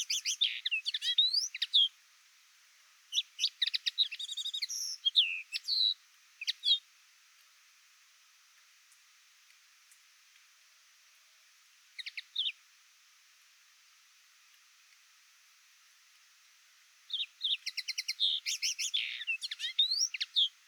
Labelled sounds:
Common Linnet (Linaria cannabina)
- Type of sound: song